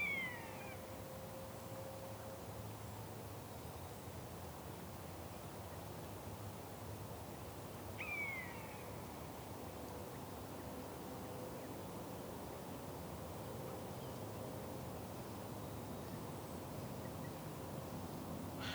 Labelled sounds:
Eurasian Jay (Garrulus glandarius)
- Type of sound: call